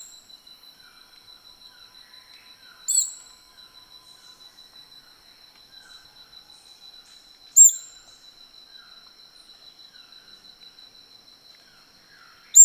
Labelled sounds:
Scarlet-breasted Fruiteater (Pipreola frontalis)
- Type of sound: call